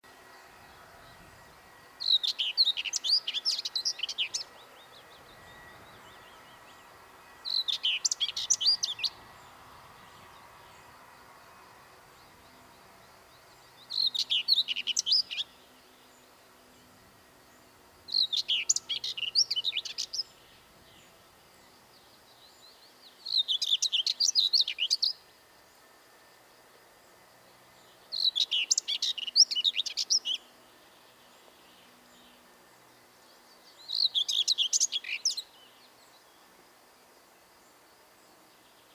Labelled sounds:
Common Whitethroat (Curruca communis)
- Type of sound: song
- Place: Wahner Heide, Hühnerbruch, Germany
- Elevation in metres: 110
- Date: 2020-05-26 10:51